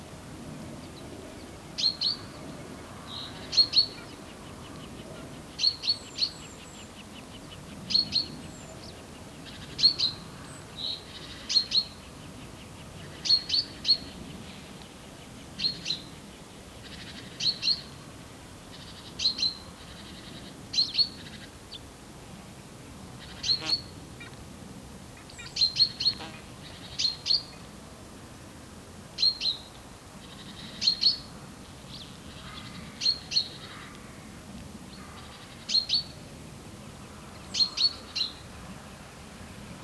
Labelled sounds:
Tawny Pipit (Anthus campestris)
- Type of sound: call, flight call
- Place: Davron, Yvelines, Île-de-France, France
- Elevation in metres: 110
- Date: 2021-09-05 08:00
- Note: Bird in migration